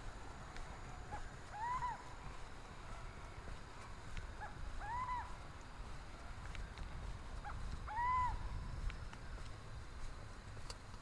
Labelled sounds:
Burrowing Owl (Athene cunicularia)
- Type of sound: song